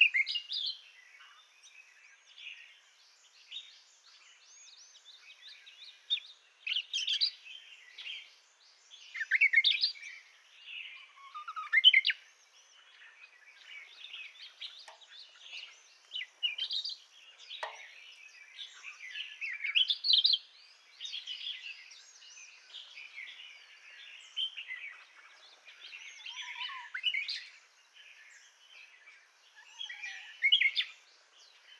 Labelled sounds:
Manchurian Bush Warbler (Horornis canturians)
- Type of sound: song